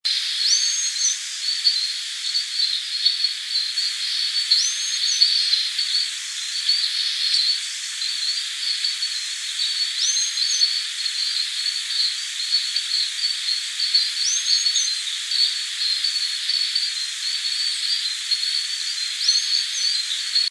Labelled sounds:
Buff-throated Purpletuft (Iodopleura pipra)
- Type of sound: song
- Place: Fazenda Angelim, Ubatuba SP, Brazil
- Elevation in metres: 60
- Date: 1999-10-09 00:00